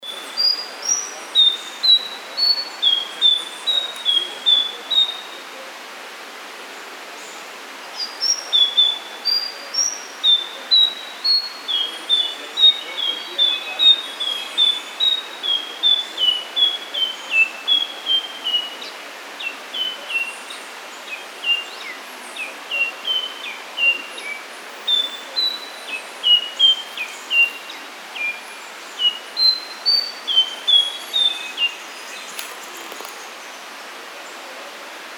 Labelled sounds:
Northern Nightingale-Wren (Microcerculus philomela)
- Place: Cusuco National Park, Honduras
- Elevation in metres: 2175
- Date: 2021-05-31 06:00
- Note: Sector cantiles grabado con Olympus LSP4, Microfono Sennheiser ME66 y Auray WSS-2012 windshield. normalizado a -3dB